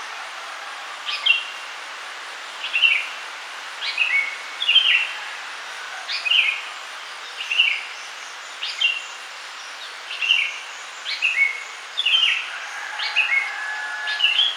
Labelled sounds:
Sooty-headed Bulbul (Pycnonotus aurigaster)
- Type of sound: song